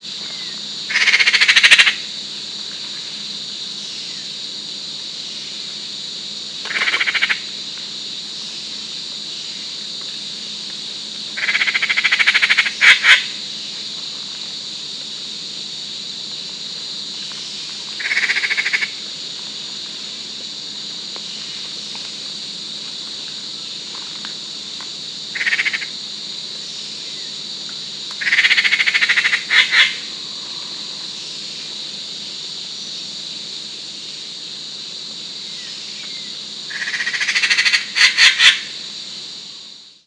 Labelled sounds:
Bornean Black Magpie (Platysmurus aterrimus)
- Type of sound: call
- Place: Borneo Rainforest Lodge, Danum Valley, Sabah, Borneo, Malaysia
- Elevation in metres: 150
- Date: 2013-12-25 15:54